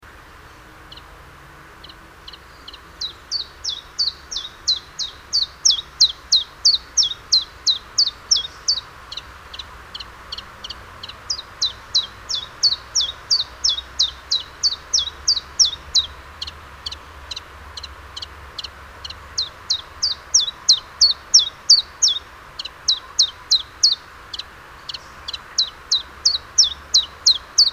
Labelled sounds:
Common Chiffchaff (Phylloscopus collybita)
- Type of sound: song
- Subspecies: collybita
- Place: Warsaw, Silesian Insurgents Park (Warszawa, Park Powstańców Śląskich), Poland
- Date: 2011-06-18 16:00
- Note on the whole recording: Usual subspecies song